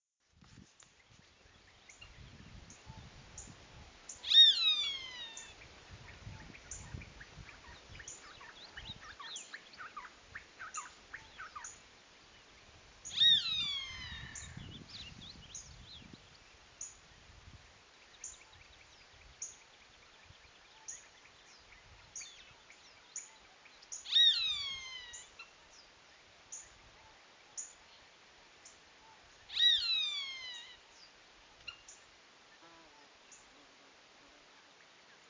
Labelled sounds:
Roadside Hawk (Rupornis magnirostris)
- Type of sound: call
- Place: Paso de Ovejas, Veracruz, Mexico
- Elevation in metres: 260
- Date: 2019-07-03 12:30
- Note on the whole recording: Filtro alto y amplificado 10db. Grabado con smartphone